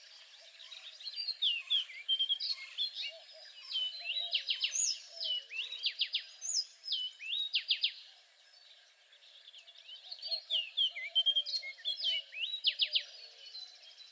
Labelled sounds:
Happy Wren (Pheugopedius felix)
- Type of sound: song